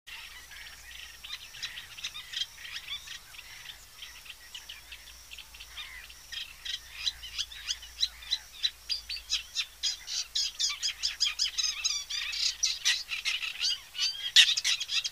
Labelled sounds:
African Reed Warbler (Acrocephalus baeticatus)
- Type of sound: song
- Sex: male
- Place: brazo del este, sevilla, andalucía, Spain
- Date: 2016-04-21
- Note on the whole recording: Varios machos cantando a la vez grabados en un canal de irrigación de arroz cubierto de vegetación